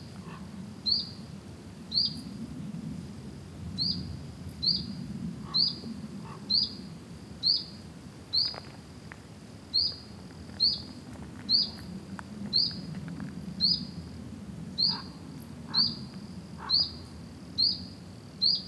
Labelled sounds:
Common Chiffchaff (Phylloscopus collybita)